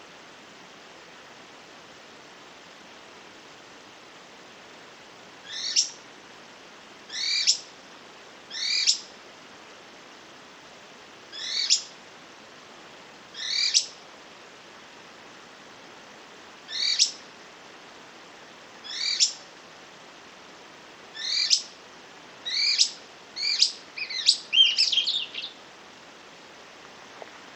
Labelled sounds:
Baird's Flycatcher (Myiodynastes bairdii)
- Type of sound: song